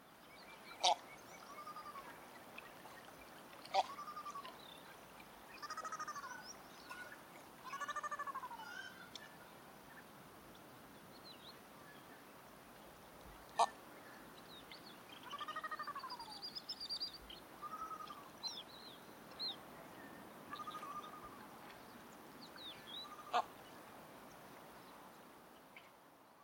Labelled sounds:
White-breasted Cormorant (Phalacrocorax lucidus)
- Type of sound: call
- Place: Langue de Barbarie NP, Saint-Louis, Senegal
- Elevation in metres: 0
- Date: 2016-09-12 09:00